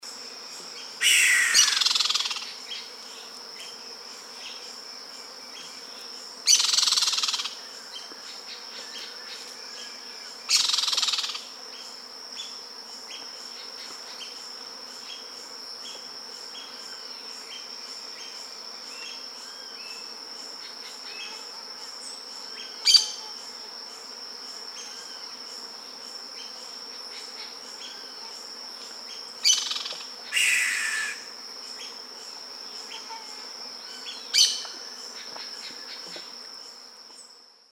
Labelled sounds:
Golden-green Woodpecker (Piculus chrysochloros)
- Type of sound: call
- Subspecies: chrysochloros
- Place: Pirapora, MG. Córrego dos Ovos, Brazil
- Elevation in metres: 540
- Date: 2002-02-10 19:05
- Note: Gallery forest in caatinga. Calls by female, after playback